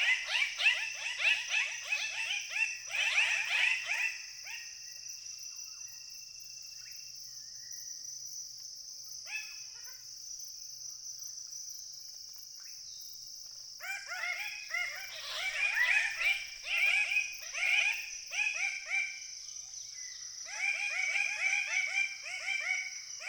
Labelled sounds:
Red Bird-of-paradise (Paradisaea rubra)
- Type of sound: song